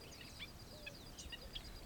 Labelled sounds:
Warbling Doradito (Pseudocolopteryx flaviventris)
- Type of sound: song
- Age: adult
- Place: Cañada de las Ovejas, Colón, Entre Ríos, Argentina
- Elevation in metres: 30
- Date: 2022-10-01 09:00